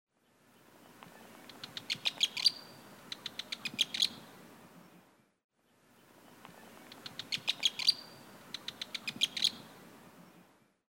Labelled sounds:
Tawny-crowned Pygmy Tyrant (Euscarthmus meloryphus)
- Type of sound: call
- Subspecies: fulviceps
- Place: Río Boquerón, Catamayo, Loja, Ecuador
- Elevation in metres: 1200
- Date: 2015-11-18 08:30